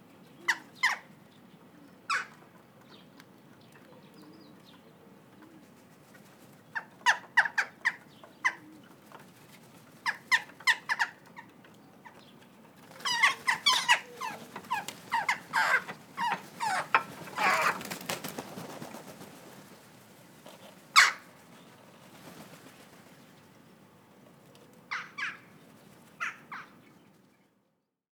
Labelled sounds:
Western Jackdaw (Coloeus monedula)
- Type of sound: call